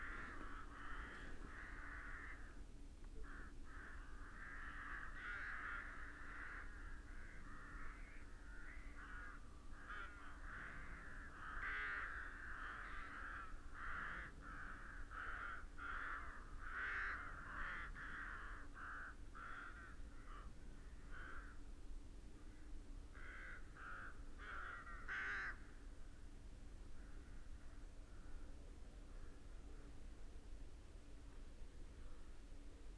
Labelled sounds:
Rook (Corvus frugilegus)
- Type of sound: call, flight call
- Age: adult
- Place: Ryedale District, (near Helperthorpe), North Yorkshire, England, United Kingdom
- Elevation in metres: 80
- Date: 2020-12-31 09:04
- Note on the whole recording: Rook call ... dpa 4060s in parabolic to MixPre3 ... not edited ... background noise